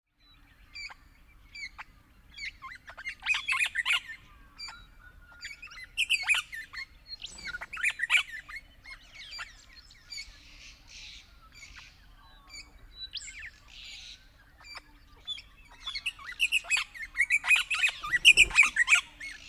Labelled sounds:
Australian Ringneck (Barnardius zonarius)
- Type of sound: call, song
- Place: Yathong Nature Reserve, Eastern Boundary, New South Wales, Australia
- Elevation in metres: 190
- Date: 2021-10-06 08:00